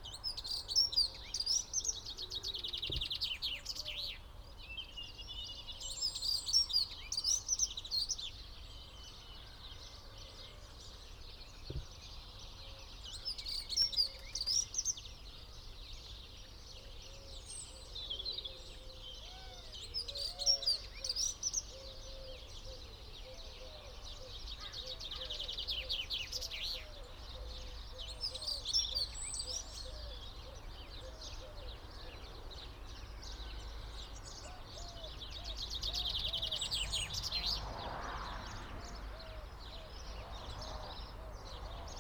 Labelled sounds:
Dunnock (Prunella modularis)
- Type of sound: song